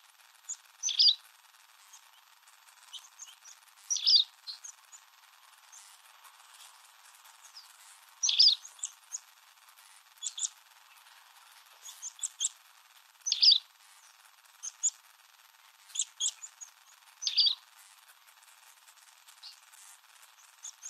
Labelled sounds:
White Wagtail (Motacilla alba)